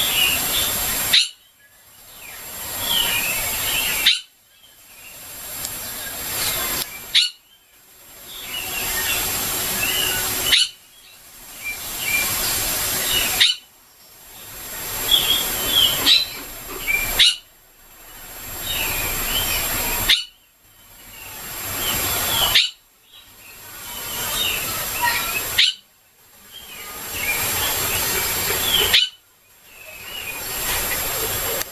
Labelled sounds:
Austral Thrush (Turdus falcklandii)
- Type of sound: call